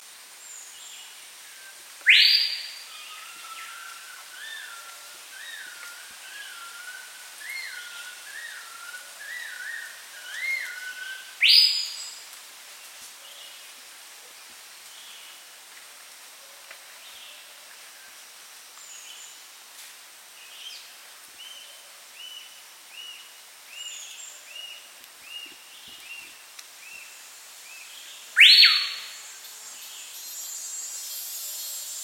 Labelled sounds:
Screaming Piha (Lipaugus vociferans)
- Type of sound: call
- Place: Kourou, piste de la Montagne Plomb, French Guiana
- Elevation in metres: 10
- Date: 2018-10-14 14:30